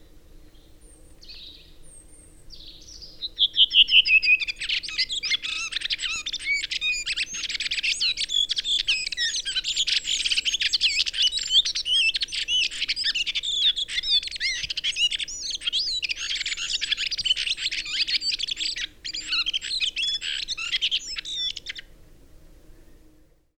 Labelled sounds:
Redwing (Turdus iliacus)
- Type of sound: song